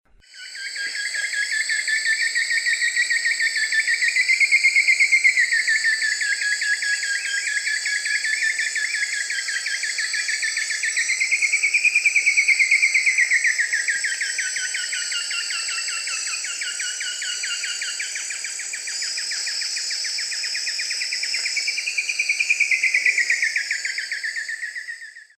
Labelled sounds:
Elegant Woodcreeper (Xiphorhynchus elegans)
- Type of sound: song
- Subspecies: ornatus
- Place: Sucumbíos: 'Sacha Lodge', n bank Río Napo, Ecuador
- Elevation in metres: 220